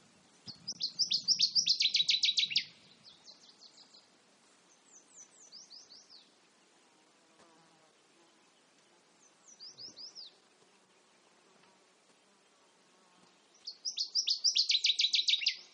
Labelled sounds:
Northern Waterthrush (Parkesia noveboracensis)
- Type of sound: song